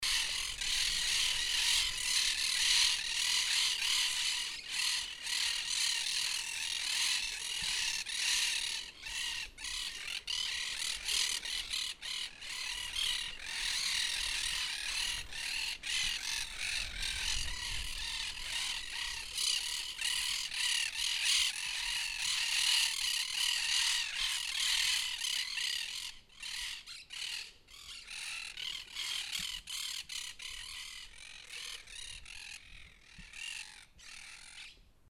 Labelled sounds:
Monk Parakeet (Myiopsitta monachus)
- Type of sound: alarm call
- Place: Establecimiento Sumalao, Rincon del Gato y Arroyo San Antonio, Gualeguaychu, Entre Rios, Argentina
- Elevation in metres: 60
- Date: 2011-05-04 11:00